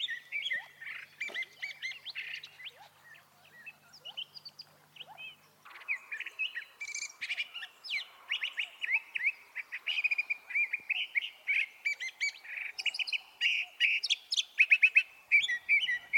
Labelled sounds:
Curve-billed Thrasher (Toxostoma curvirostre)
- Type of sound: song